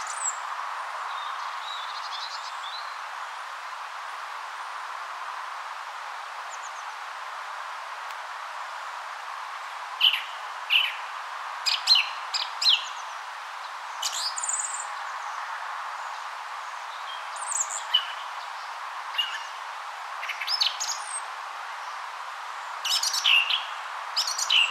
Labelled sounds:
Song Thrush (Turdus philomelos)
- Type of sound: song